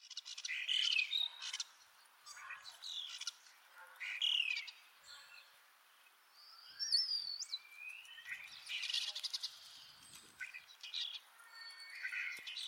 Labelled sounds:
Spotless Starling (Sturnus unicolor)
- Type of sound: song
- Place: Nouasseur (near Casablanca), Settat Province, Morocco
- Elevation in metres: 190
- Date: 2016-10-06 17:00
- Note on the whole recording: Several birds singing in a residential area